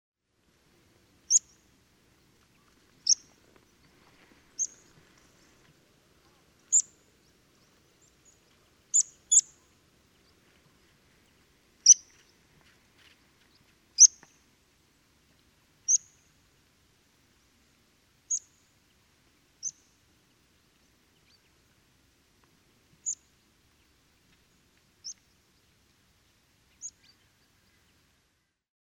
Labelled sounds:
Meadow Pipit (Anthus pratensis)
- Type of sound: flight call
- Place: Kalmthout, Antwerpen, Vlaanderen, Belgium
- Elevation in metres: 20
- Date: 2020-10-23 09:45